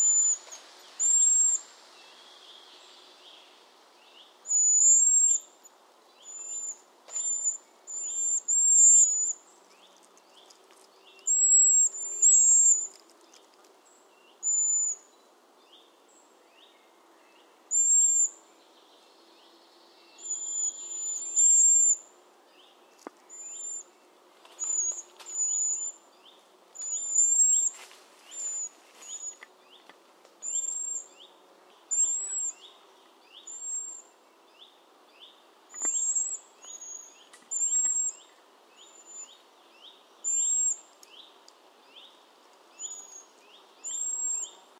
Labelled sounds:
Eurasian Pygmy Owl (Glaucidium passerinum)
- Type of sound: begging call